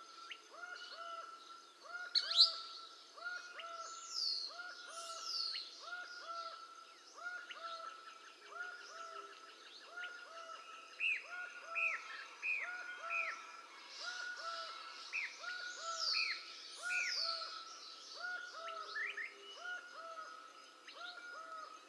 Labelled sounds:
Laughing Falcon (Herpetotheres cachinnans)
- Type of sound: song